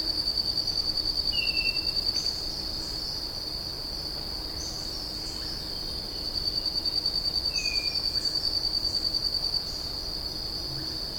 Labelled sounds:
Southern Nightingale-Wren (Microcerculus marginatus)
- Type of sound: song